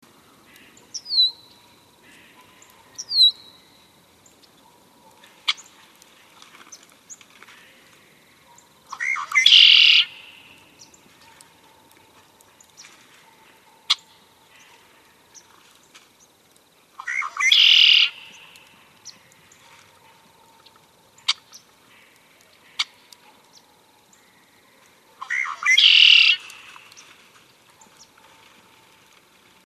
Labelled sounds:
Red-winged Blackbird (Agelaius phoeniceus)
- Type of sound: song
- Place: Congaree NP, SC, United States
- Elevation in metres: 30
- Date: 2002-03-05
- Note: song and calls (scoring is for song)